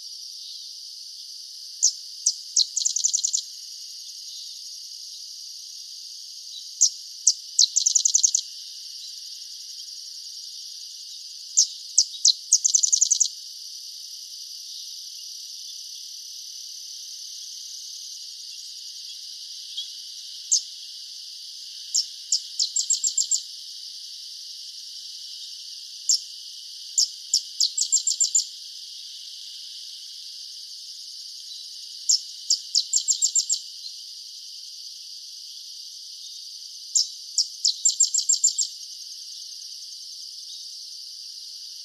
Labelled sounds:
Sedge Wren (Cistothorus stellaris)
- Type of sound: song